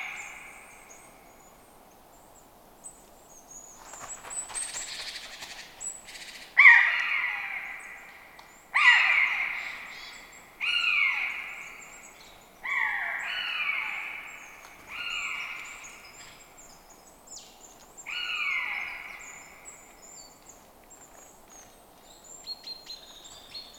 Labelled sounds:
Common Buzzard (Buteo buteo)